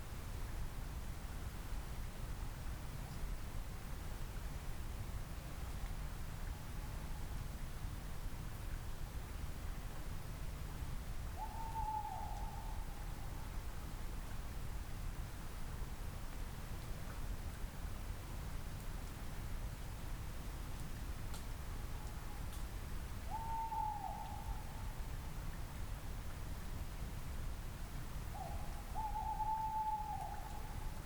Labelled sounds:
Tawny Owl (Strix aluco)
- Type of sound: song